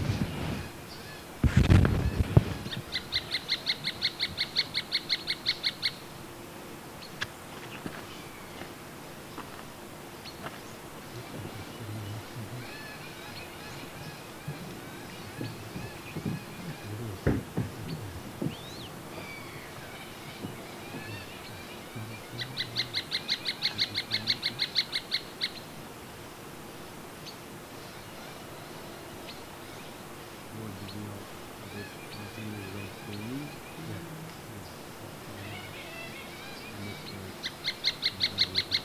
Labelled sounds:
Little Woodpecker (Veniliornis passerinus)
- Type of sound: call